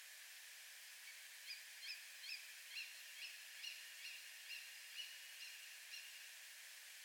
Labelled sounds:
Tawny Owl (Strix aluco)
- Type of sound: nocturnal flight call
- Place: Nantes, Loire-Atlantique, Pays de la Loire, France
- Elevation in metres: 40
- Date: 2021-07-23 02:00
- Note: Little Grebe (Tachybaptus rucollis) ?